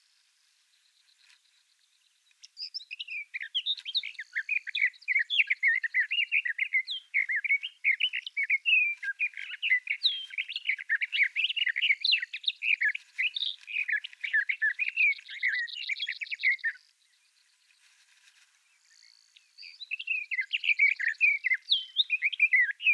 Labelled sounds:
Sage Thrasher (Oreoscoptes montanus)
- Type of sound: song